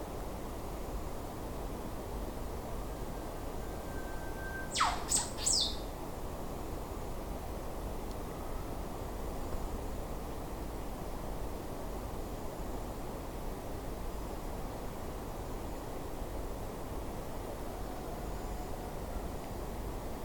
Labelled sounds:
Eastern Whipbird (Psophodes olivaceus)
- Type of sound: call, duet
- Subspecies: lateralis
- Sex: female, male
- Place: 218 Old Boonjie Road, Topaz, Tablelands Regional, Queensland, Australia
- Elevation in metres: 800
- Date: 2021-05-11 07:30
- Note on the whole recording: Calling antiphonally as they moved through the shrubbery below our deck